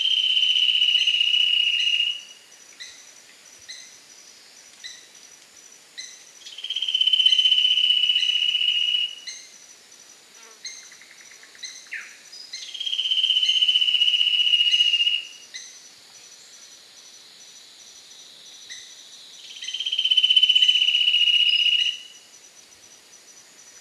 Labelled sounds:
Trilling Gnatwren (Ramphocaenus melanurus)
- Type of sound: song